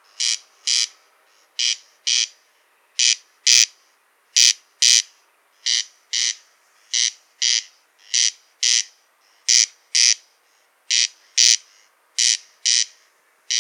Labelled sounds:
Corn Crake (Crex crex)
- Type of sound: song